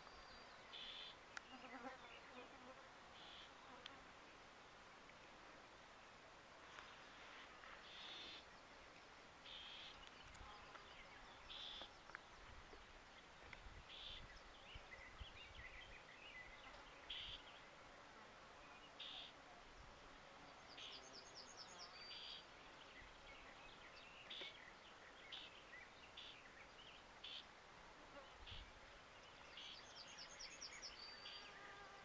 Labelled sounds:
Common Whitethroat (Curruca communis)
- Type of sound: alarm call